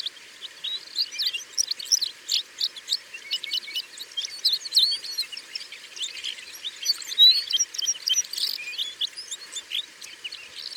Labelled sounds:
Red Crossbill (Loxia curvirostra)
- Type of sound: song